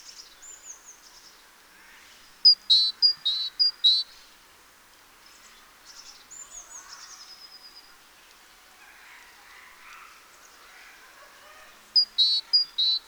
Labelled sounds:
Great Tit (Parus major)
- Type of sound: song